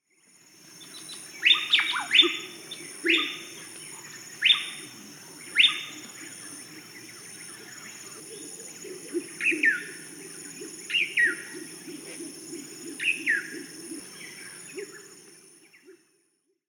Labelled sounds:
Kikau (Foulehaio procerior)
- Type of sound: song
- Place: Waimaro, Naitasiri, Central Division, Fiji
- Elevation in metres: 80
- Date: 2017-04-30 17:00